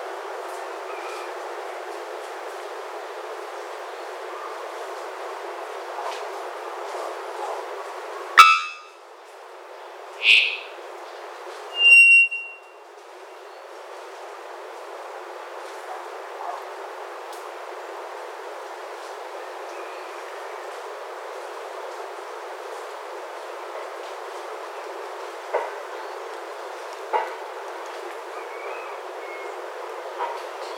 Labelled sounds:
Three-wattled Bellbird (Procnias tricarunculatus)
- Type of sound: song